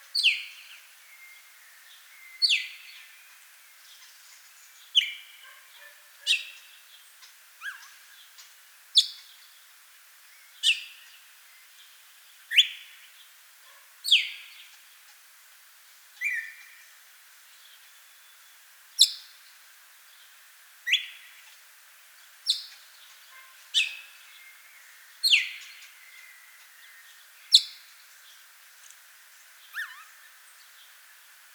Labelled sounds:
Blue Mockingbird (Melanotis caerulescens)
- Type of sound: call